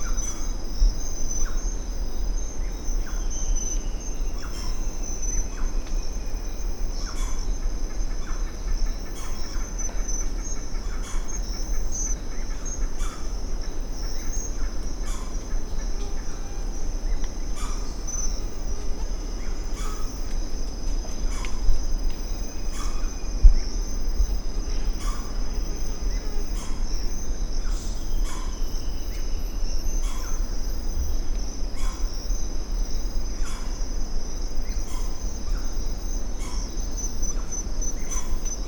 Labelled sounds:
Stresemann's Bristlefront (Merulaxis stresemanni)
- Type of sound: call